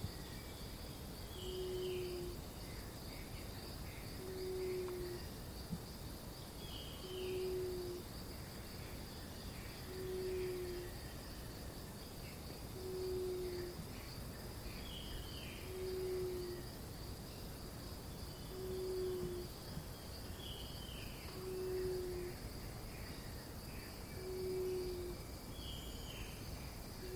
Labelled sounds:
Ruddy Quail-Dove (Geotrygon montana)
- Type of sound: song